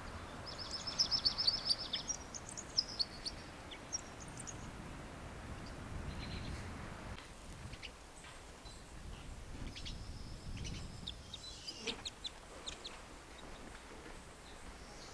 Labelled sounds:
Red Crossbill (Loxia curvirostra)